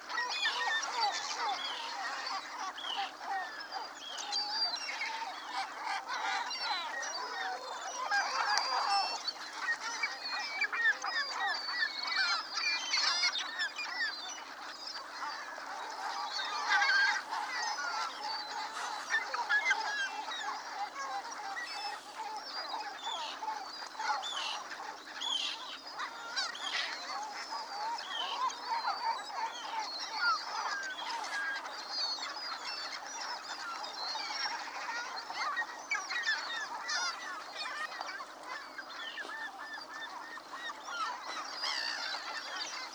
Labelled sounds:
Glaucous Gull (Larus hyperboreus)